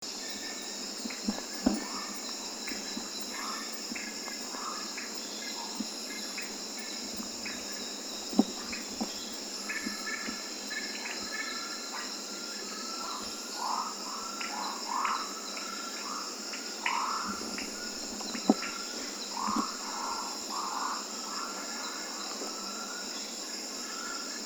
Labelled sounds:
Blackish Nightjar (Nyctipolus nigrescens)
- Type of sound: call, song
- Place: Cujubim, Rondônia, Brazil
- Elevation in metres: 110
- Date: 2014-11-28 04:00
- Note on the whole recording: FCF1249 - Fonoteca Casa da Floresta